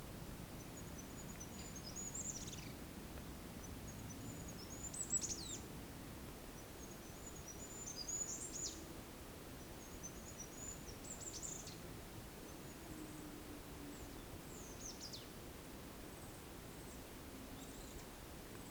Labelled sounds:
Goldcrest (Regulus regulus)
- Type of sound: song
- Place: Naturpark Stromberg-Heuchelberg, Baden-Württemberg, Germany
- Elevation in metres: 300
- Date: 2016-02-06